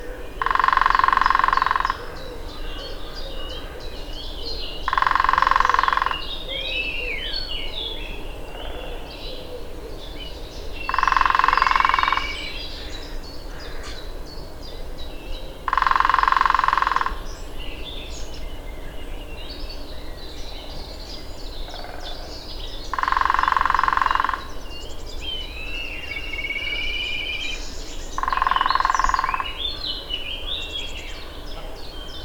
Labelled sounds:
Lesser Spotted Woodpecker (Dryobates minor)
- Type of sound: drumming
- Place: Bonrepos, Hautes-Pyrénées, Occitanie, France
- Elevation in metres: 500
- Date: 2017-03-26 07:30
- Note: Recorded with Tascam DR05 and parabole Wildtronics. Bonrepos (65)